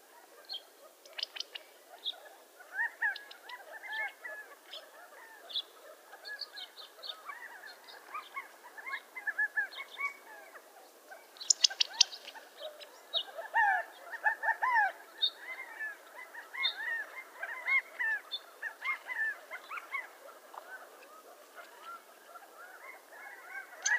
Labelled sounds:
California Quail (Callipepla californica)